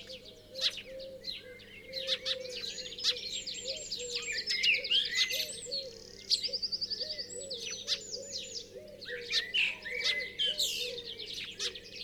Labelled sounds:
Common Blackbird (Turdus merula)
- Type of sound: song